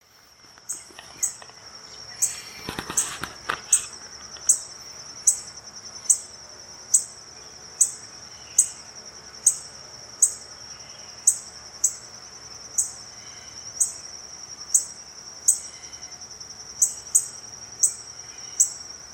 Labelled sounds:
Northern Cardinal (Cardinalis cardinalis)
- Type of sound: alarm call
- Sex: male
- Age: adult
- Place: Cincinnati, Hamilton County, Ohio, United States
- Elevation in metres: 180
- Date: 2021-09-28 11:10
- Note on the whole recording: Male calling from eye level in bush adjacent to dense woody area with deep ravine/gorge